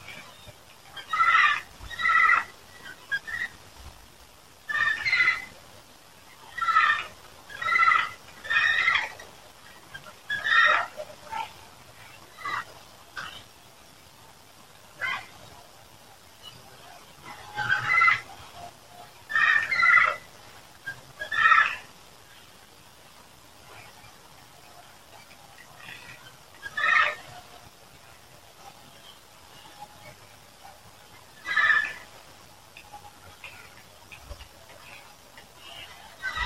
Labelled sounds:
Eurasian Jay (Garrulus glandarius)